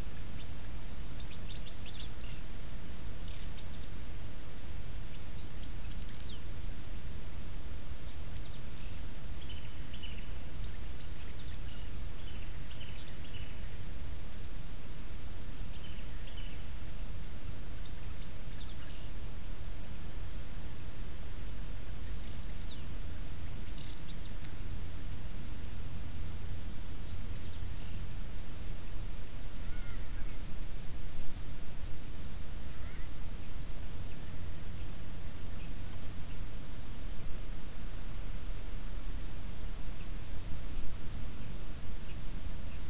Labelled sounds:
Dusky Grasswren (Amytornis purnelli)
- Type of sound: song